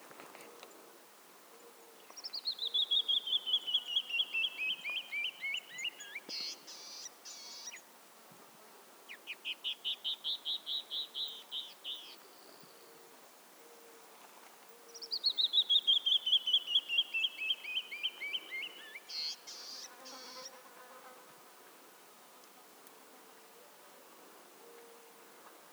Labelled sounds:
Canyon Wren (Catherpes mexicanus)